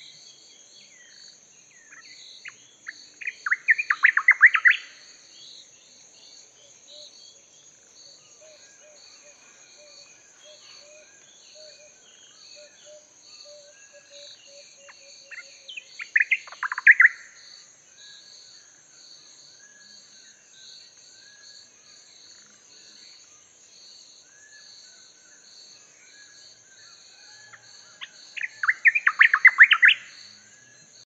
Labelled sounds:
Eastern Nicator (Nicator gularis)
- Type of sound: song